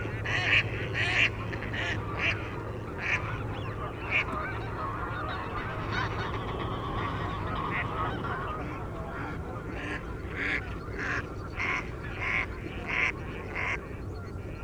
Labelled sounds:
Mallard (Anas platyrhynchos)
- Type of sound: flight call
- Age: adult
- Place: De Blankaart, Diksmuide, West-Vlaanderen, Belgium
- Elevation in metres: 0
- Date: 2022-02-27